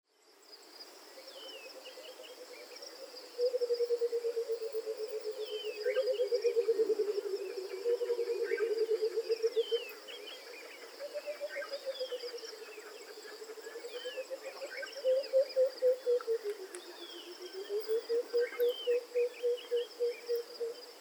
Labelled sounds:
White-browed Coucal (Centropus superciliosus)
- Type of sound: song
- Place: Paraa, Murchinson Falls National Park, NW Uganda, Uganda
- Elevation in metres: 650
- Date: 2015-03-12 05:55
- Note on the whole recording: Several individuals vocalizing. Habitat: garden, shrubland, dry woodland